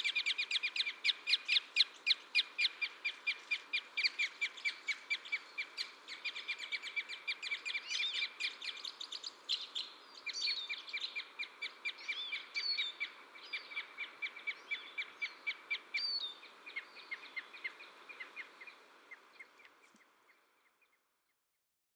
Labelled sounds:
Red Crossbill (Loxia curvirostra)